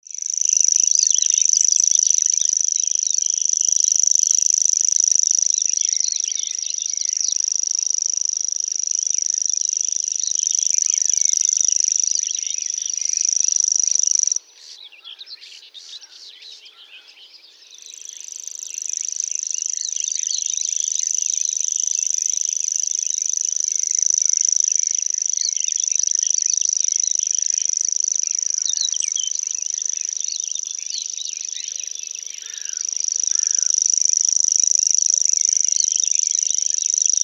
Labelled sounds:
Common Grasshopper Warbler (Locustella naevia)
- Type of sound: song
- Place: Noiron-sur-Bèze, Côte-d'Or, Burgundy, France
- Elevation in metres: 200
- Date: 2012-06-22 05:30